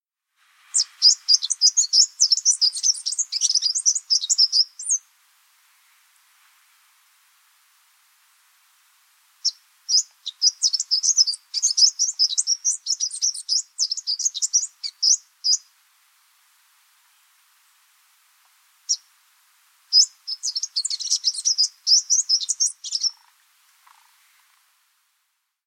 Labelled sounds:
Greater Double-collared Sunbird (Cinnyris afer)
- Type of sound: song
- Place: Tharfield (near Port Alfred), Eastern Cape, South Africa
- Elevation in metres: 20
- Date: 2018-02-25 15:25